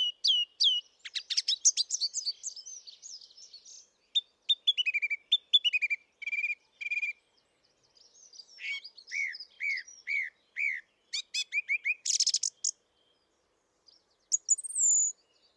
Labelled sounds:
Song Thrush (Turdus philomelos)